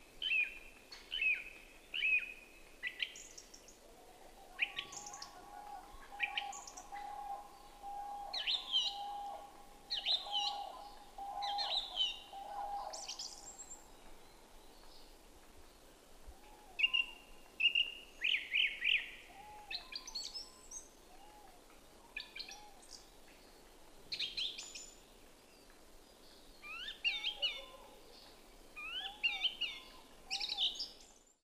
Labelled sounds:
Song Thrush (Turdus philomelos)
- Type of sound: song